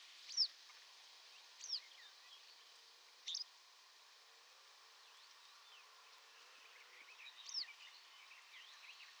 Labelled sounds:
Western Yellow Wagtail (Motacilla flava)
- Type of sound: flight call, variant
- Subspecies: thunbergi
- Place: Tähtvere Parish, Tartu maakond, Estonia
- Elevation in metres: 30
- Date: 2020-07-06 21:00